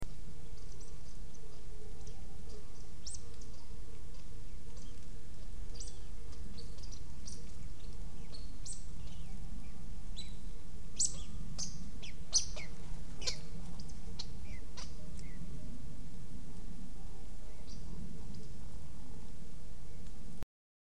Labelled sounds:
Eurasian Woodcock (Scolopax rusticola)
- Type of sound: call, flight call, pursuit calls
- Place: Les Ponts-de-Martel, Le Locle, Neuchâtel, Switzerland
- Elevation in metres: 1200
- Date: 2017-05-24 22:00